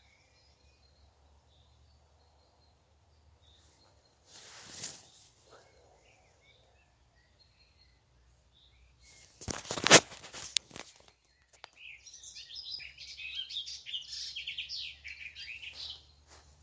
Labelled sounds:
Garden Warbler (Sylvia borin)
- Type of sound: song